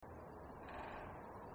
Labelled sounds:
Great Spotted Woodpecker (Dendrocopos major)
- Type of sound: drumming
- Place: Monte de Santa Luzia, Viana do Castelo, Portugal
- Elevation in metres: 200
- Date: 2019-02-03 08:15